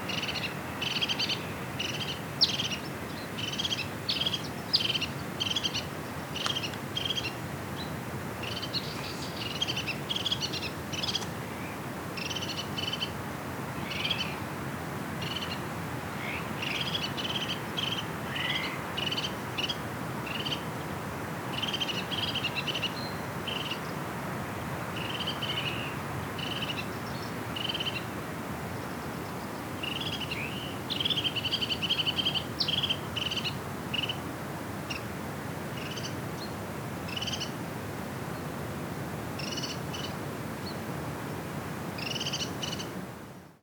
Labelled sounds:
European Crested Tit (Lophophanes cristatus)